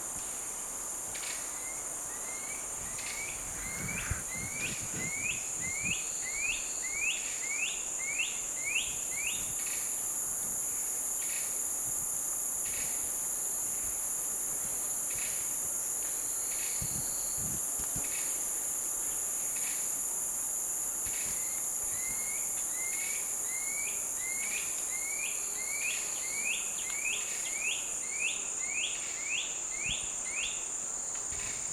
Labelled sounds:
Common Scale-backed Antbird (Willisornis poecilinotus)
- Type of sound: song
- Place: Manu Wildlife Centre, Madre de Dios, Peru
- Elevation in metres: 300
- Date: 2008-05-21 11:35